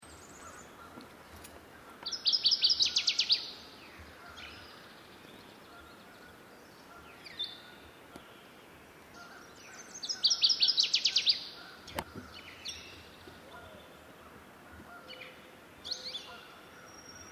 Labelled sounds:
Northern Waterthrush (Parkesia noveboracensis)
- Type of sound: song
- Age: adult
- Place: Harmony (near Panama), Chautauqua County, New York, United States
- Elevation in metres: 440
- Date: 2021-05-16 07:00
- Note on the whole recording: No filtering, normalizing nor noise reduction used. Background Species: Gray Catbird, Canada Goose, Yellow Warbler, Mourning Dove, American Robin, Common Yellowthroat